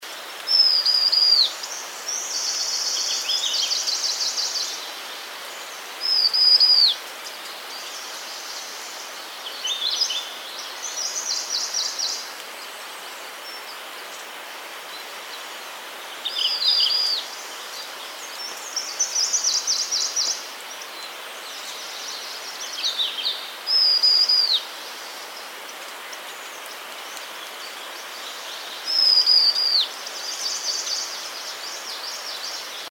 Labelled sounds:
Golden-breasted Fulvetta (Lioparus chrysotis)
- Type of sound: song
- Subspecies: swinhoii
- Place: Wu Yi-Peng, Sichuan, China
- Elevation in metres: 2550
- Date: 2006-04-25 08:00